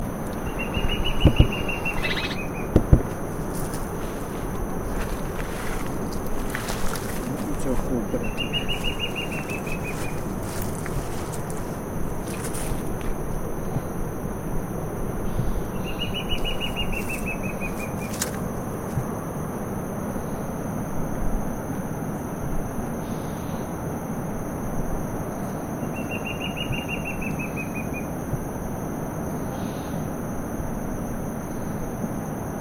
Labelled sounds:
Western Fire-eye (Pyriglena maura)
- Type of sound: call, song
- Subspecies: castanoptera
- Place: Old Loja-Zamora Road. Sabanilla, Zamora, Provincia de Zamora Chinchipe, Ecuador
- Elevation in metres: 1400
- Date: 2020-01-27 17:20